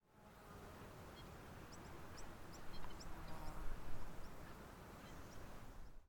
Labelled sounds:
Citril Finch (Carduelis citrinella)
- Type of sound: call
- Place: Refugi amitges, Parque Nacional de Aigüestortes, Lleida, Catalunya, Spain
- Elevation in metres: 2300
- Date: 2022-06-24 12:45